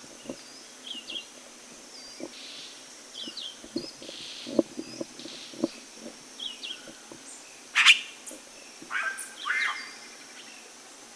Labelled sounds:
Red-rumped Cacique (Cacicus haemorrhous)